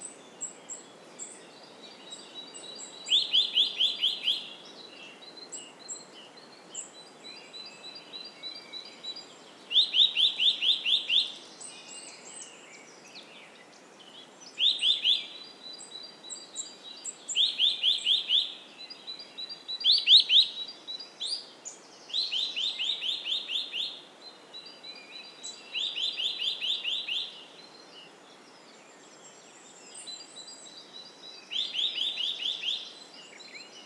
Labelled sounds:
Eurasian Nuthatch (Sitta europaea)